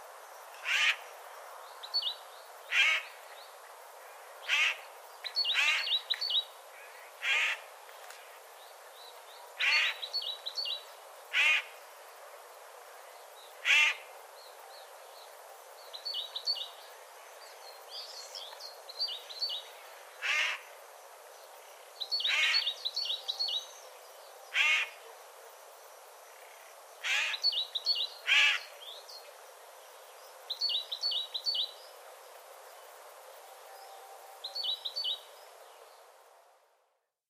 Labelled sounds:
Eurasian Jay (Garrulus glandarius)
- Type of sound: call
- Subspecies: glaszneri
- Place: Limassol, Cyprus
- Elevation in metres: 1700
- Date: 2016-04-06 13:00